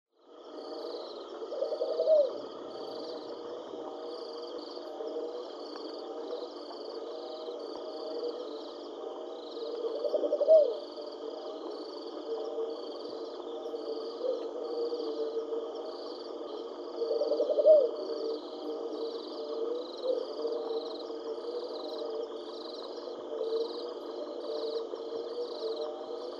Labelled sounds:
Southern White-faced Owl (Ptilopsis granti)
- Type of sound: song
- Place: Kilimanjaro Golf and Wildlife Estate, Usa River, Arusha, Tanzania
- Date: 2019-10-27 22:00